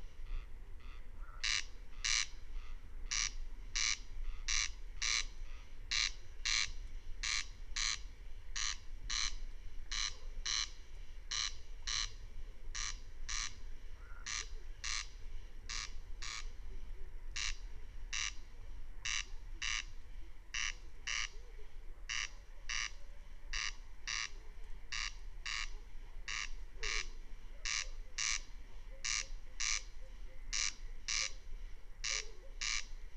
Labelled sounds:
Corn Crake (Crex crex)
- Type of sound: song